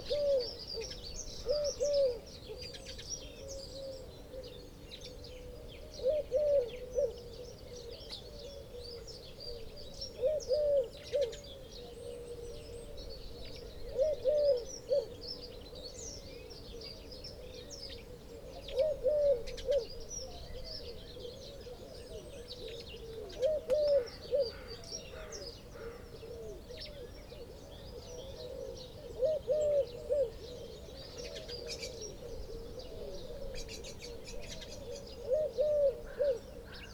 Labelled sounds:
Eurasian Collared Dove (Streptopelia decaocto)